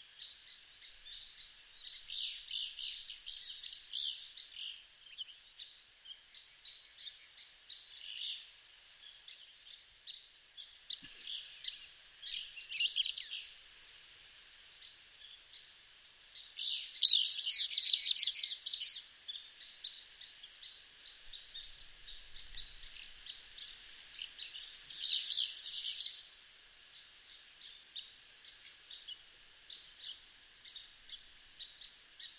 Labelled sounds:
Couch's Kingbird (Tyrannus couchii)
- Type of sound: song